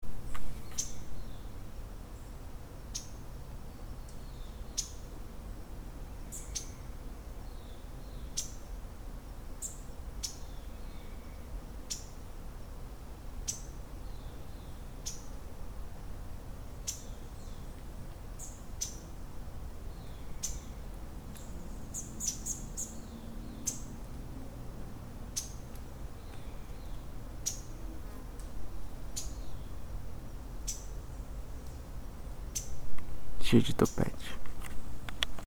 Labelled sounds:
Black-goggled Tanager (Trichothraupis melanops)
- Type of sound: call
- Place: Botucatu, São Paulo, Brazil
- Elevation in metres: 850
- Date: 2018-02-09 09:30